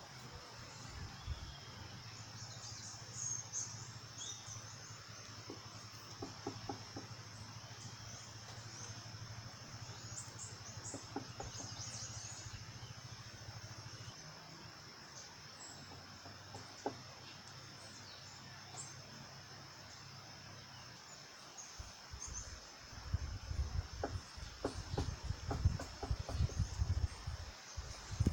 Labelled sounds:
Lineated Woodpecker (Dryocopus lineatus)
- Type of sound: pecking a dry branch while searching for food